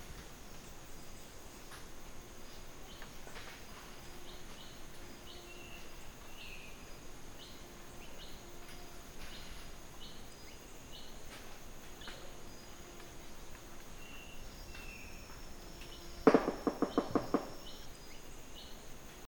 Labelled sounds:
Crimson-bellied Woodpecker (Campephilus haematogaster)
- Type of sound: drumming